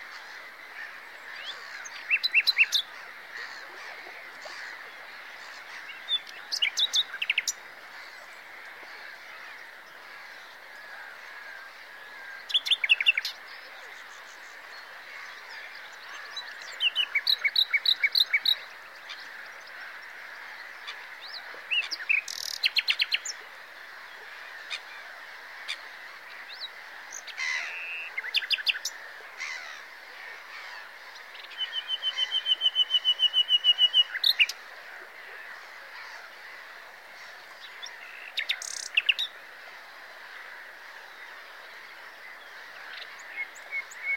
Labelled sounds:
Common Nightingale (Luscinia megarhynchos)
- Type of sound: song